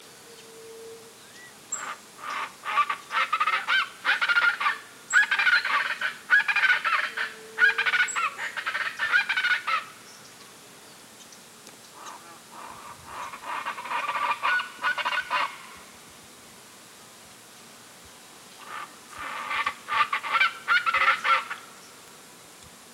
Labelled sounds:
Rufous-bellied Chachalaca (Ortalis wagleri)
- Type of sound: dawn song
- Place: Panuco road, Sinaloa, Mexico
- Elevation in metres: 600
- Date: 2002-04-04 10:00
- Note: ID certainty 100%. (Archiv. tape 146 side B track 9 seq. A)